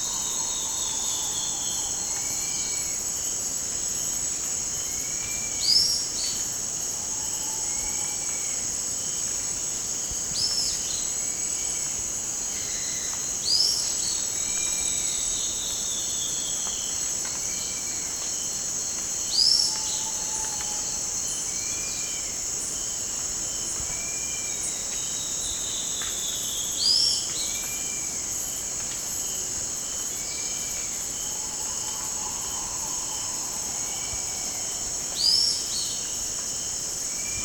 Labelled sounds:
Orange-eyed Flatbill (Tolmomyias traylori)
- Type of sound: call